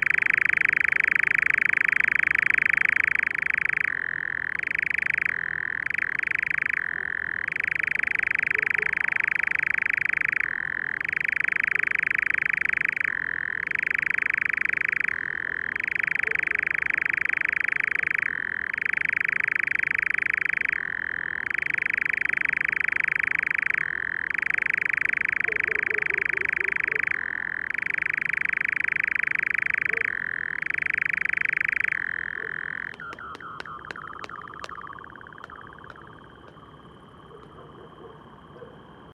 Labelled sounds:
European Nightjar (Caprimulgus europaeus)
- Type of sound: song